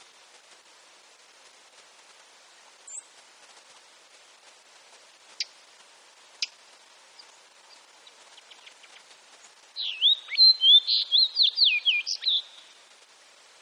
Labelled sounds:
Red Fox Sparrow (Passerella iliaca)